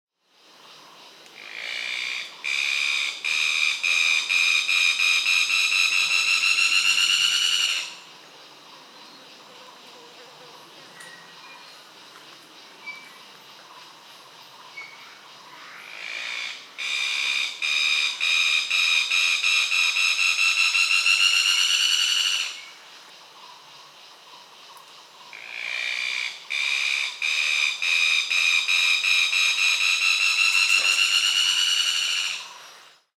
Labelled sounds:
Fire-tufted Barbet (Psilopogon pyrolophus)
- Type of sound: song
- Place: Fraser's Hill, Pahang, Malaysia
- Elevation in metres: 1200
- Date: 2019-09-12 08:00